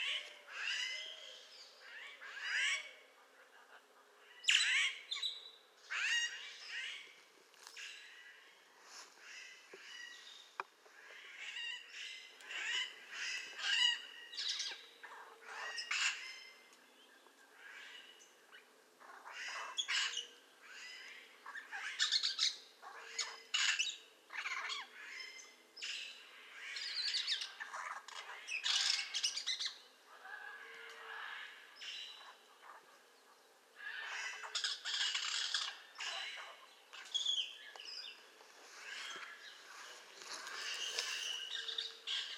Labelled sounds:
Mexican Cacique (Cassiculus melanicterus)
- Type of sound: call